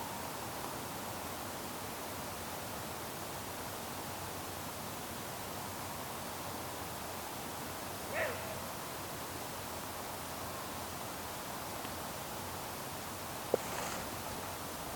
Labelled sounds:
Eurasian Eagle-Owl (Bubo bubo)
- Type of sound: song